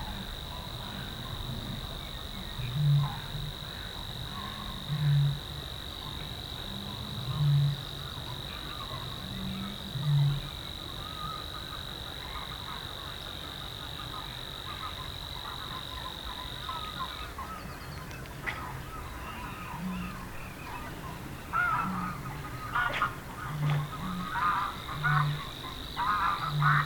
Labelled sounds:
Savi's Warbler (Locustella luscinioides)
- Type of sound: song